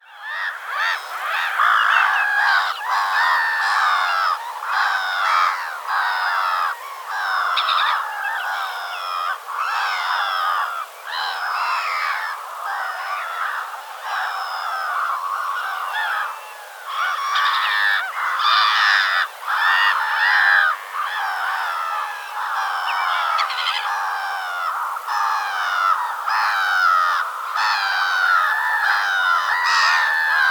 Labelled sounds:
Black-headed Gull (Chroicocephalus ridibundus)
- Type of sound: call
- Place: Helmsand, Elpersbuettel, Dithmarschen, Germany
- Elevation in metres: 0
- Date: 2011-09-03